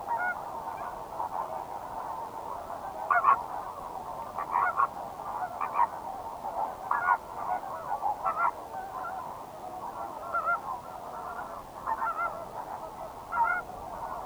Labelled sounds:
Greater Flamingo (Phoenicopterus roseus)
- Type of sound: call